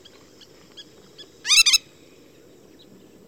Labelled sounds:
African Wattled Lapwing (Vanellus senegallus)
- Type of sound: call
- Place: Banfora, Comoe, Cascades, Burkina Faso
- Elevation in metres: 280
- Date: 2012-11-30 09:00